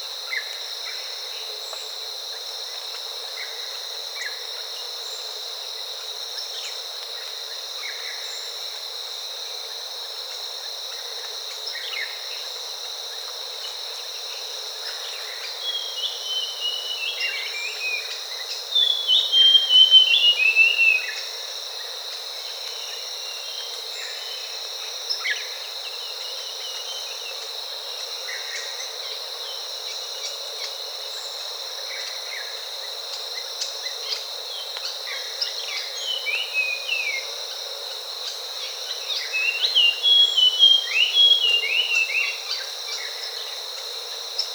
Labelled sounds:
Streak-breasted Fantail (Rhipidura dedemi)